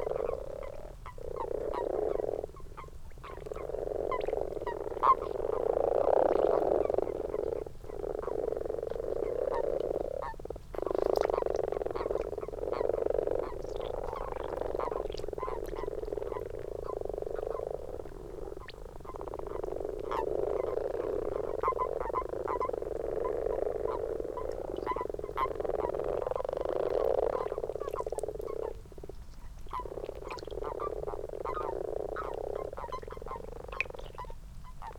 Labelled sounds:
Common Frog (Rana temporaria)
- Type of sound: advertisement call